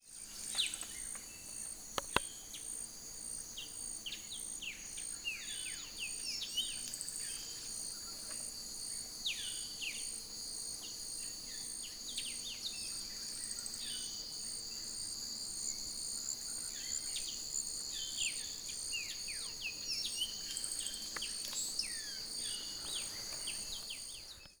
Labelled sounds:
Red-headed Malimbe (Malimbus rubricollis)
- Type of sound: song
- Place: Ouesso, Sangha, Congo (Brazzaville)
- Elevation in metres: 500
- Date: 2019-10-06 16:52